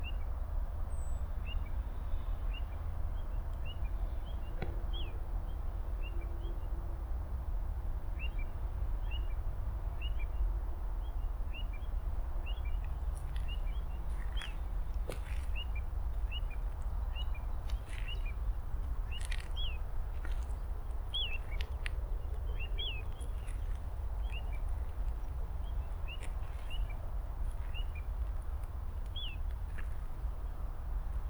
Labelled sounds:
Little Ringed Plover (Charadrius dubius)
- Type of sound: alarm call, call
- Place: Levico Terme, Provincia di Trento, Trentino-Alto Adige, Italy
- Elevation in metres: 440
- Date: 2017-03-24 13:00
- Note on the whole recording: Amplification and Noise reduction applied by using Audacity software